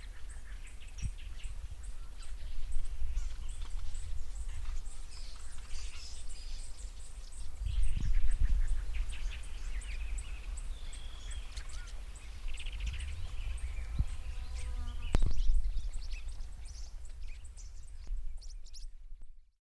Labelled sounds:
Sulphur-throated Finch (Sicalis taczanowskii)
- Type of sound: call